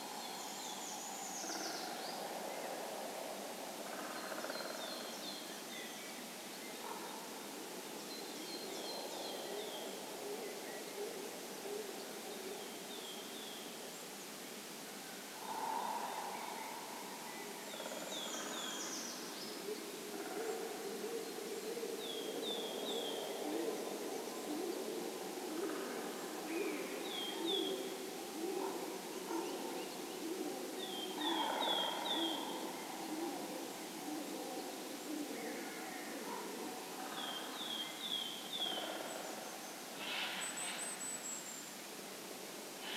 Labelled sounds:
Stock Dove (Columba oenas)